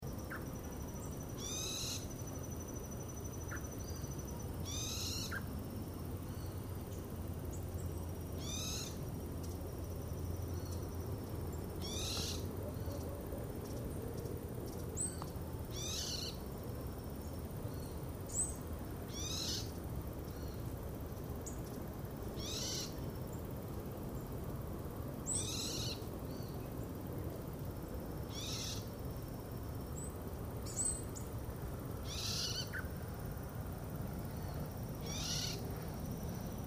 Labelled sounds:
Orange-billed Nightingale-Thrush (Catharus aurantiirostris)
- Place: Parque Ecológico La Campana, Villa de Álvarez, Villa de Álvarez Municipality, Colima, Mexico
- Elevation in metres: 550
- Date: 2021-11-06 18:00